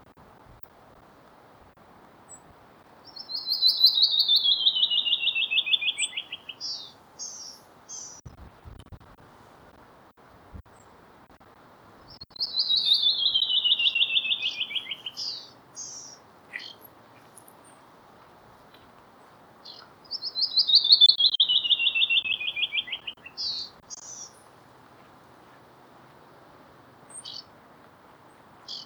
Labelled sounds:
Canyon Wren (Catherpes mexicanus)
- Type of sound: song
- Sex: male
- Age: adult
- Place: Morro Rock, San Luis Obispo County, California, United States
- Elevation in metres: 0
- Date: 2020-11-11 12:00